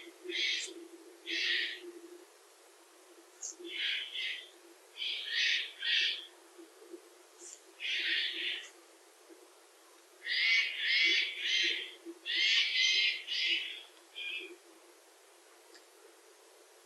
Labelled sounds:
Eurasian Jay (Garrulus glandarius)
- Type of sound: alarm call